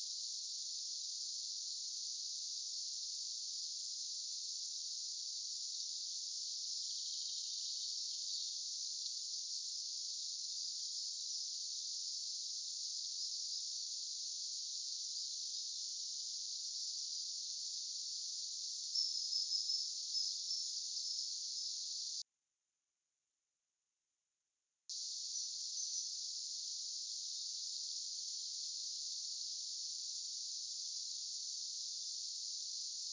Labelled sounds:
Common Kingfisher (Alcedo atthis)
- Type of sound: call